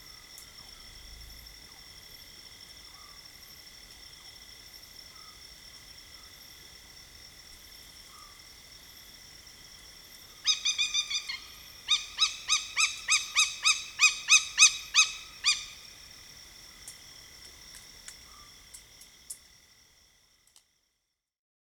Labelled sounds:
African Wattled Lapwing (Vanellus senegallus)
- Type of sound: call